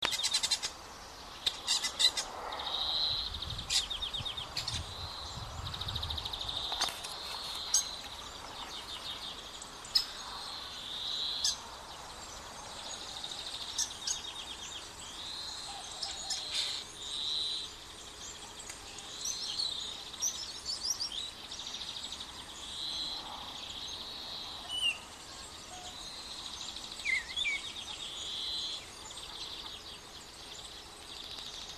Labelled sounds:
Spotless Starling (Sturnus unicolor)
- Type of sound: call
- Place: Margem do Rio Minho, Vila Nova de Cerveira, Viana do Castelo, Portugal
- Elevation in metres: 20
- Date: 2018-06-23 05:44